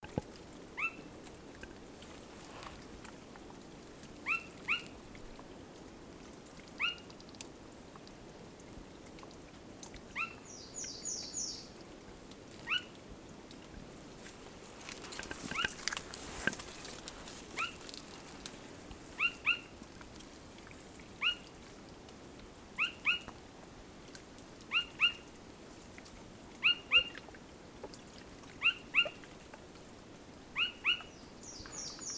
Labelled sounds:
Blackish Tapaculo (Scytalopus latrans)
- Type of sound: song
- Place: El Calvario, Meta, Colombia
- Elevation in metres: 2139
- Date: 2017-10-01 15:25
- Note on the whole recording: Recorded in the same place, seconds before of Scytalopus sp. indet. Recording not modified. Pristine forest, unidentified sex